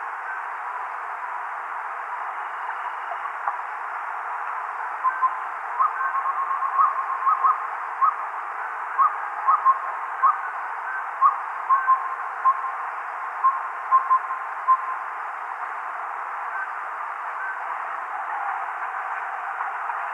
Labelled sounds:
Collared Owlet (Taenioptynx brodiei)
- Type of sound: song